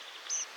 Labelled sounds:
Tree Pipit (Anthus trivialis)
- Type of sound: flight call
- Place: Lège-Cap-Ferret, Gironde, Nouvelle-Aquitaine, France
- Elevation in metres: 10
- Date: 2019-10-23 09:00